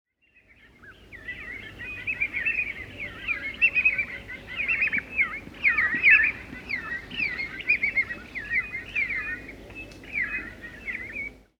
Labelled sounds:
Red-faced Mousebird (Urocolius indicus)
- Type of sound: call
- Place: Mogalakwena (near Melk River), Waterberg District Municipality, Limpopo, South Africa
- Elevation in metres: 1200
- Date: 2023-09-12 07:30